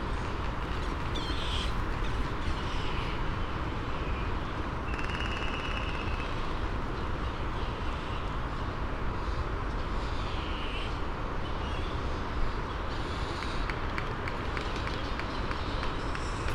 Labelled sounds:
Bonin Petrel (Pterodroma hypoleuca)